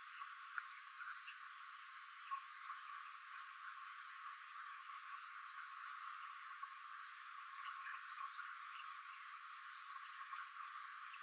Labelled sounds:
Hawfinch (Coccothraustes coccothraustes)